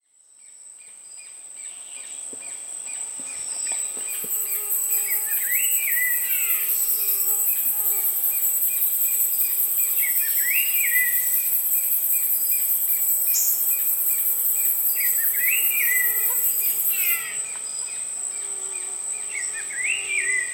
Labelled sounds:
Slate-colored Grosbeak (Saltator grossus)
- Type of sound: song
- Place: Roura, Beauséjour, French Guiana
- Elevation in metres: 110
- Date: 2019-09-15 10:30